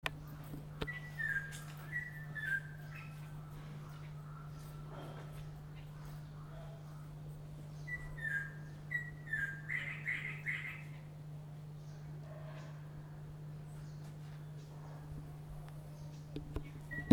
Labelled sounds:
Greater Racket-tailed Drongo (Dicrurus paradiseus)
- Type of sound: alarm call
- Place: Singinawa Jungle Lodge, outskirts of Kanha Tiger Reserve, near Baihar, Balaghat, Madhya Pradesh, India
- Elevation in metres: 550
- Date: 2018-03-04 09:00
- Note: A pair of Greater Racket-tailed Drongos were seen as a part of mixed flock, which included several Jungle Babblers, a pair of Greater Coucals, three Black-hooded Orioles, single Rufous Treepie and a single Large-billed/Indian Jungle Crow. The entire flock seemed alerted, usually the way they get in the presence of a predator such as an owlet, a cat or a snake, but no predator was seen